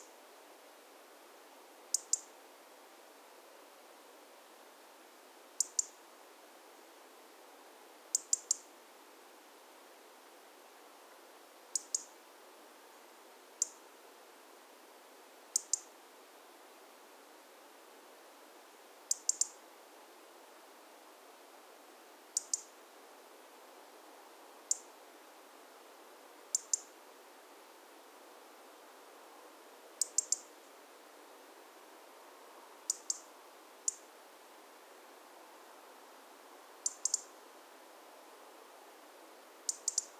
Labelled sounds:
European Robin (Erithacus rubecula)
- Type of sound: call